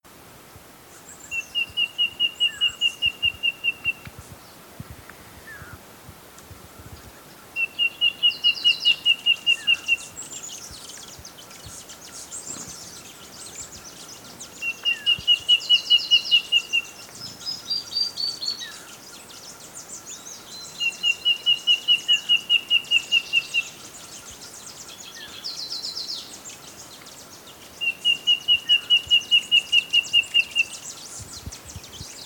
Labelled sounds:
Rufous-breasted Antpitta (Grallaricula leymebambae)
- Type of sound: song
- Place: Above Leymebamba, Peru
- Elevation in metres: 2500
- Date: 2013-08-13 07:00